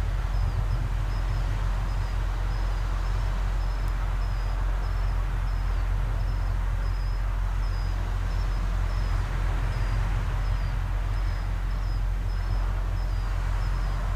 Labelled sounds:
White-rumped Swift (Apus caffer)
- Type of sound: begging call